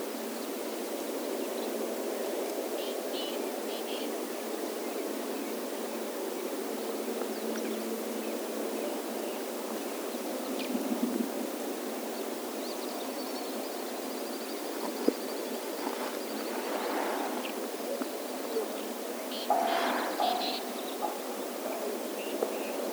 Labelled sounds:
Black Francolin (Francolinus francolinus)
- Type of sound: song